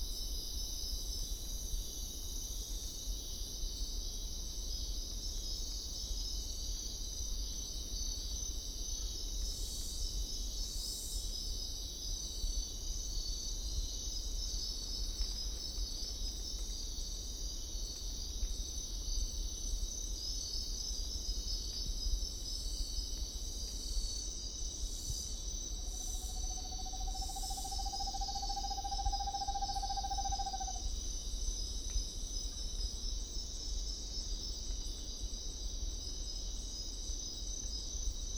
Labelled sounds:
Foothill Screech Owl (Megascops roraimae)
- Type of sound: song